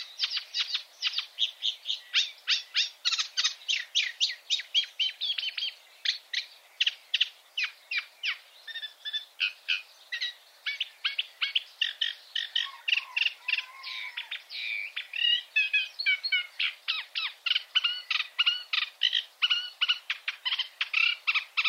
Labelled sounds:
Eurasian Reed Warbler (Acrocephalus scirpaceus)
- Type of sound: song